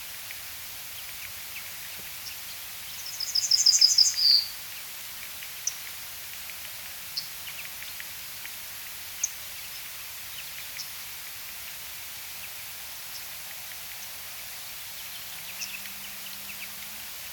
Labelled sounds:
Yellowhammer (Emberiza citrinella)